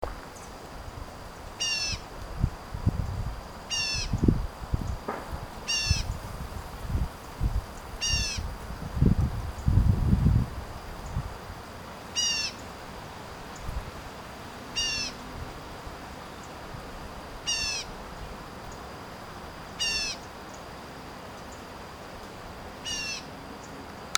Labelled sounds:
Grey Catbird (Dumetella carolinensis)
- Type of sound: song
- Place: El Tizatillo, near Tegucigalpa, Honduras
- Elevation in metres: 1300
- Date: 2017-11-12 09:30